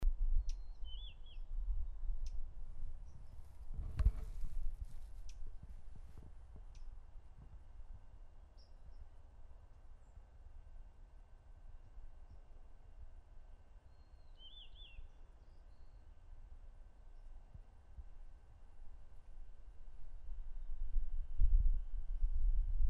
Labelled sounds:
White-crowned Sparrow (Zonotrichia leucophrys)
- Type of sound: song
- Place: Happy Valley-Goose Bay, Division No. 10, Newfoundland and Labrador, Canada
- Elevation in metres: 30
- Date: 2015-06-26 10:00